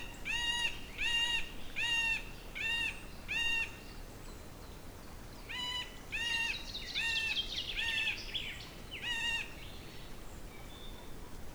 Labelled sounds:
Middle Spotted Woodpecker (Dendrocoptes medius)
- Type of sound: song